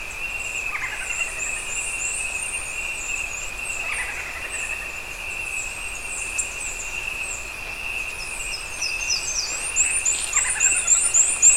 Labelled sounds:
Golden-headed Quetzal (Pharomachrus auriceps)
- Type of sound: call
- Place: El Morro road, Merida 2000 -, Venezuela
- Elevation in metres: 2400
- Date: 2000-07-29 09:00